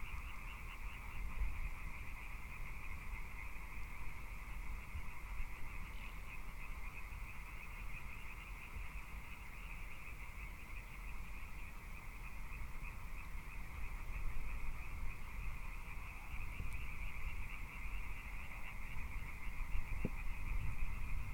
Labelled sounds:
Baillon's Crake (Zapornia pusilla)
- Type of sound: song